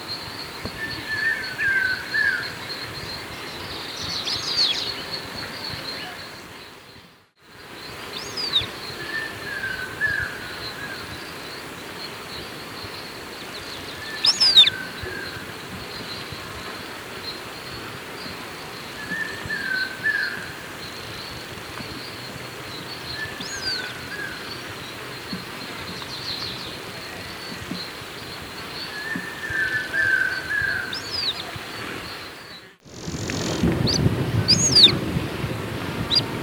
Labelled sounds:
White-rumped Hawk (Parabuteo leucorrhous)
- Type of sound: call